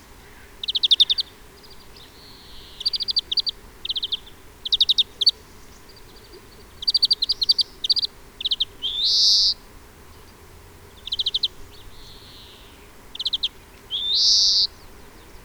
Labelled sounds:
European Greenfinch (Chloris chloris)
- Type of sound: song